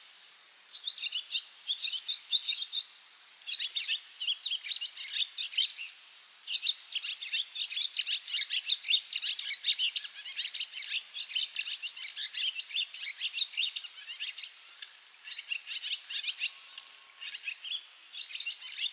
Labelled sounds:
Barn Swallow (Hirundo rustica)
- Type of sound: dawn song